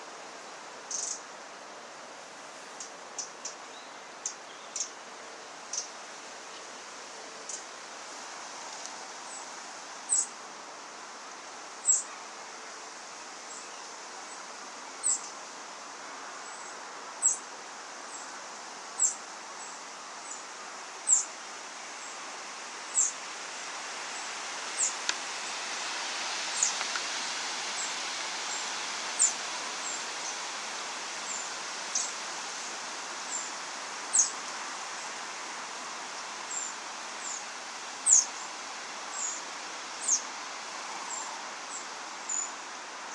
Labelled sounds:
Eurasian Wren (Troglodytes troglodytes)
- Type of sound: begging call, call
- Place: Estuário do Âncora, Caminha, Viana do Castelo, Portugal
- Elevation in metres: 0
- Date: 2024-04-24 19:33